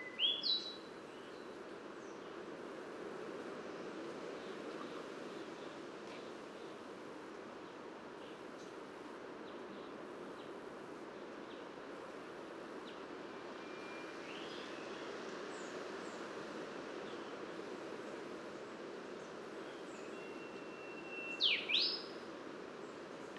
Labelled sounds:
Brown-flanked Bush Warbler (Horornis fortipes)
- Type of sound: song